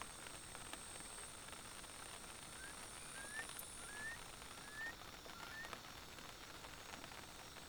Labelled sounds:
Uniform Crake (Amaurolimnas concolor)
- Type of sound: song
- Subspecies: castaneus
- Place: Montsinery, Tonate-Macouria, Arrondissement de Cayenne, French Guiana
- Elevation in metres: 10
- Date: 2021-05-03 02:00